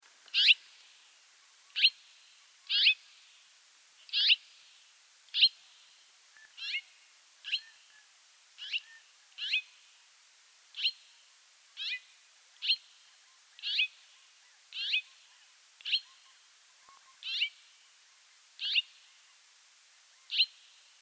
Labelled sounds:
House Finch (Haemorhous mexicanus)
- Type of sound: call
- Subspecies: frontalis
- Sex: male
- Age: adult
- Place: Jaraguay, Ensenada, Baja California, Mexico
- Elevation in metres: 700
- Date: 2021-04-19 06:01
- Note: male calling from the top of a 10m cardon